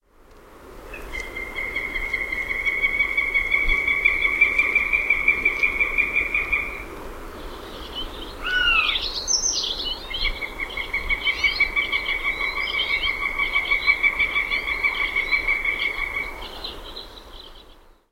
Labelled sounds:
Northern Goshawk (Accipiter gentilis)
- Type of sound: alarm call
- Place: Jyväskylä, Central Finland, Finland
- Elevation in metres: 140
- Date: 2007-04-08 07:00